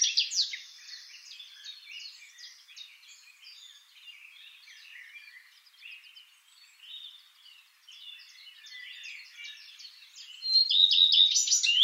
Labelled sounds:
Common Redstart (Phoenicurus phoenicurus)
- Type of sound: song